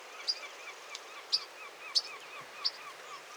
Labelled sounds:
European Pied Flycatcher (Ficedula hypoleuca)
- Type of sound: call
- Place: Ouessant, Finistère, Bretagne, France
- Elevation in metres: 20
- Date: 2020-08-16 09:00